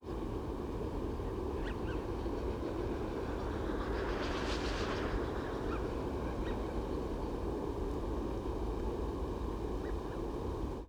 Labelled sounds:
Eurasian Wigeon (Mareca penelope)
- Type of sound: flight call, nocturnal flight call, Wingbeats
- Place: Knockabbey, Louth, County Louth, Ireland
- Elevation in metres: 40
- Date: 2023-01-17 20:00